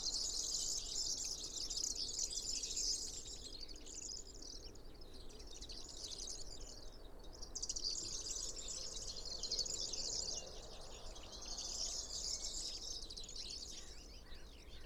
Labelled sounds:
Corn Bunting (Emberiza calandra)